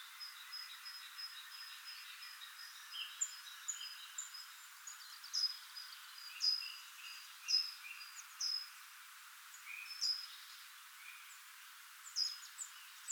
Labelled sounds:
Short-toed Treecreeper (Certhia brachydactyla)